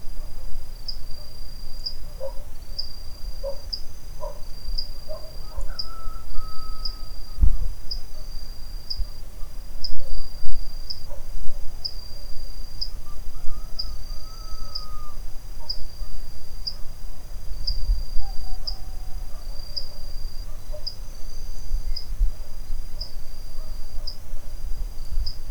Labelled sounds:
Scissor-tailed Nightjar (Hydropsalis torquata)
- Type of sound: song
- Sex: male
- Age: adult
- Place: Aparecida de Goiânia, ( Serra das Areias), Brazil
- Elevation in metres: 850
- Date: 2021-01-23 5:22